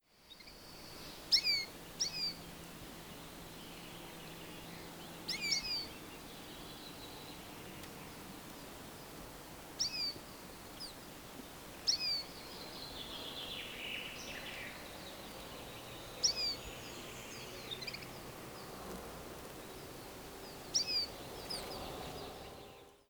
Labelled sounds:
Atlantic Canary (Serinus canaria)
- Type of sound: call
- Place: Azores, Portugal
- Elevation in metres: 460
- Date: 2015-07-05 10:00